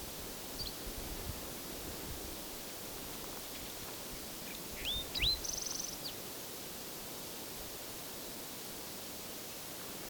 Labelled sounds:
Green-tailed Towhee (Pipilo chlorurus)
- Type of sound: song
- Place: Bear Canyon, Pryor Mountains, Carbon County, Montana, United States
- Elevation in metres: 1600
- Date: 2017-05-19 09:18